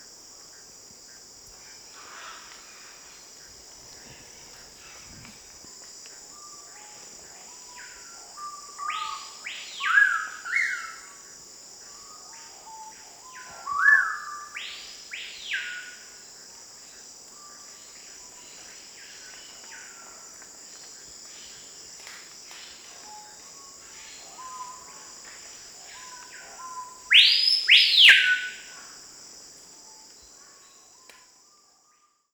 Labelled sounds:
Screaming Piha (Lipaugus vociferans)
- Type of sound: call